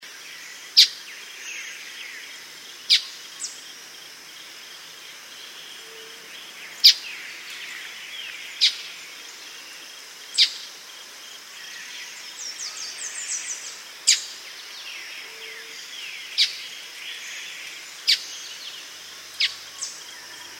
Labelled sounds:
Crimson-backed Tanager (Ramphocelus dimidiatus)
- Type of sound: song
- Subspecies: dimidiatus
- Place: Minca, Magdalena, Colombia
- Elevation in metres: 600
- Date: 2012-04-18 06:42
- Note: Beside road out of Minca towards Santa Marta. Disturbed secondary growth